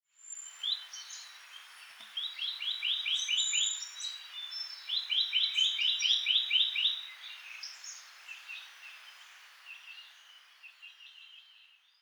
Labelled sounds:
Black-naped Monarch (Hypothymis azurea)
- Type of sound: song
- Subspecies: styani
- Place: Nam Kat Yorla Pa (waterfall road), Oudomxay, Laos
- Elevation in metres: 800
- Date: 2021-03-09 07:20